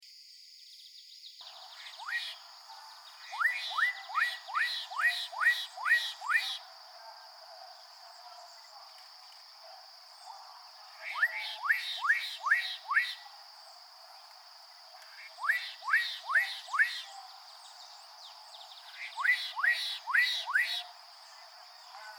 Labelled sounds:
Black-capped Donacobius (Donacobius atricapilla)
- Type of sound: song
- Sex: female, male
- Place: Boa Esperança do Sul, São Paulo, Brazil
- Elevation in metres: 460
- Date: 2011-12-11 10:30